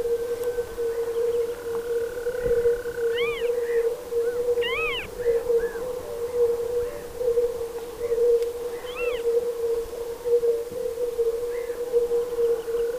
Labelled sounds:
Western Marsh Harrier (Circus aeruginosus)